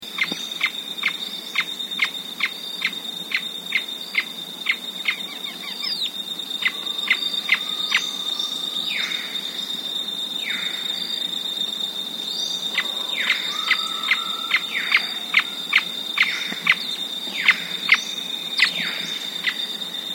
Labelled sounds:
Black-bellied Antwren (Formicivora melanogaster)
- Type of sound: call, song
- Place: Masicurí, near the Río Grande, Santa Cruz, Bolivia
- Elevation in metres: 500
- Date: 1996-12-06 6:55